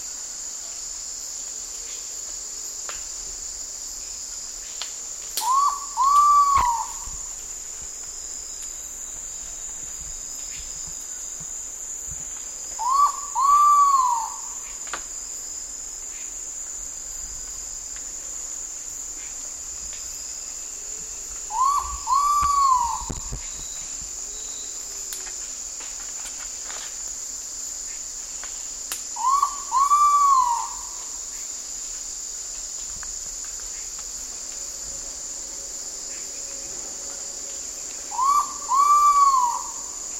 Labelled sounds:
Ivory-breasted Pitta (Pitta maxima)
- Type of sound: song